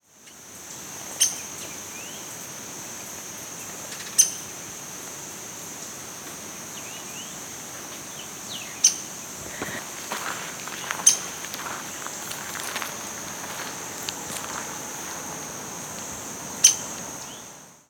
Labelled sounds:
Downy Woodpecker (Dryobates pubescens)
- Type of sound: call
- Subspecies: pubescens
- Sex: female
- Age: adult
- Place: Oak Hammock Trail, Merritt Island NWR, Brevard County, Florida, United States
- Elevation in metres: 0
- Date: 2021-07-18 7:32
- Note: Adult female with juvenile chasing in an oak 20 feet up